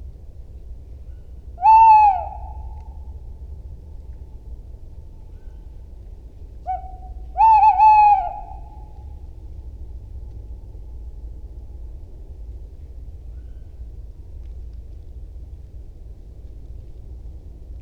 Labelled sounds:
Tawny Owl (Strix aluco)
- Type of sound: song